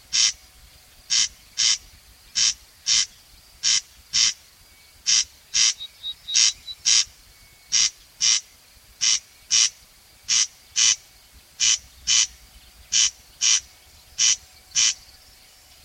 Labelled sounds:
Corn Crake (Crex crex)
- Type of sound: song